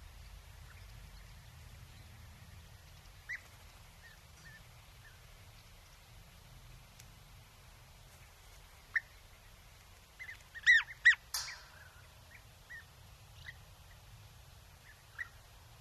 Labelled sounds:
European Bee-eater (Merops apiaster)